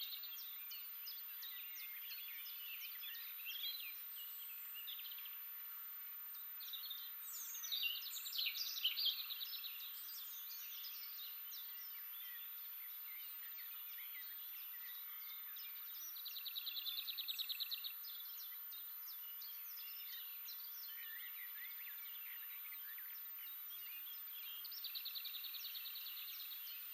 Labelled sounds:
Lesser Whitethroat (Curruca curruca)
- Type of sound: song